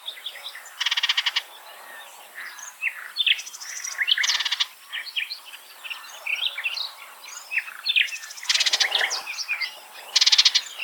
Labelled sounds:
Melodious Warbler (Hippolais polyglotta)
- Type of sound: call, short trill
- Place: Vauvert, Gard, Languedoc-Roussillon, France
- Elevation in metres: 0
- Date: 2017-05-12 06:30